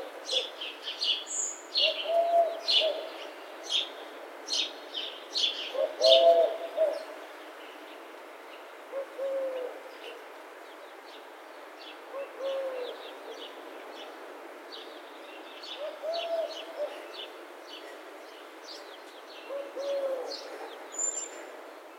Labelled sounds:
Eurasian Collared Dove (Streptopelia decaocto)
- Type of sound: call